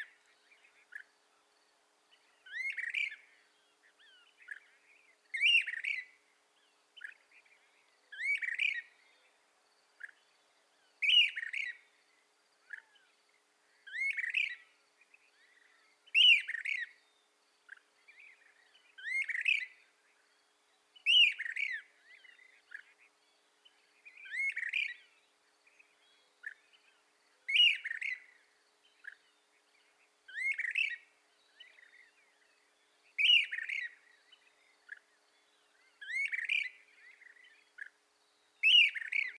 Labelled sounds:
Brown-crested Flycatcher (Myiarchus tyrannulus)
- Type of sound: dawn song